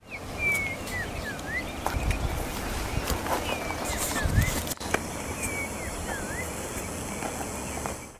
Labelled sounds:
Black-crowned Tchagra (Tchagra senegalus)
- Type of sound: call
- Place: Durban Metro (near Outer West Durban), Durban Metro, KwaZulu-Natal, South Africa
- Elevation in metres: 700
- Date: 2019-10-29 10:00
- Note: Grassveld with some short trees